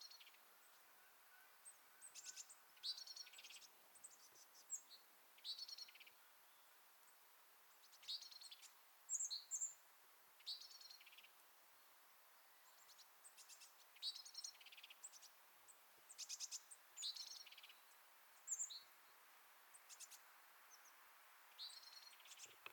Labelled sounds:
Great Tit (Parus major)
- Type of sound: call